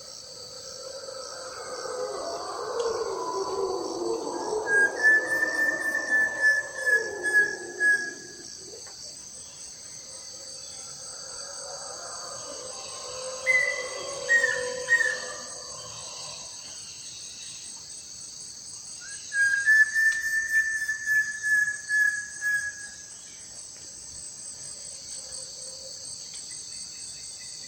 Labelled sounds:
Streak-chested Antpitta (Hylopezus perspicillatus)
- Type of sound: song